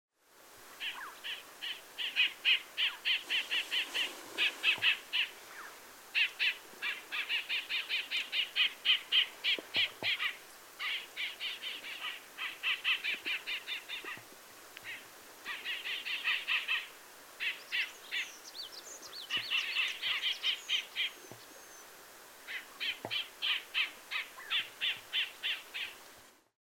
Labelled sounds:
Red-fronted Rosefinch (Carpodacus puniceus)
- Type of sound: call
- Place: Kanda Shan pass, Nangqian, Qinghai, China
- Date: 2019-07-13 07:30